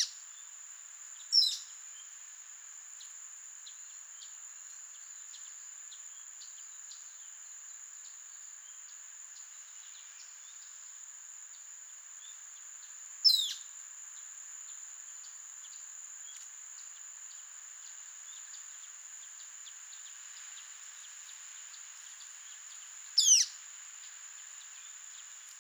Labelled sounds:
Mangrove Warbler (Setophaga petechia)
- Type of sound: song